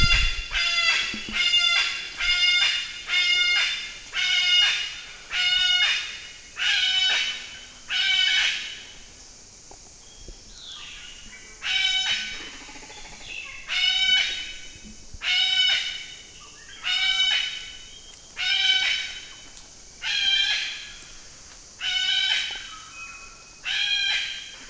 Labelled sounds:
Blue-eyed Cockatoo (Cacatua ophthalmica)
- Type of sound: call
- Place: Lunga, West New Britain Province, Papua New Guinea
- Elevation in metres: 150
- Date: 2015-04-18 09:00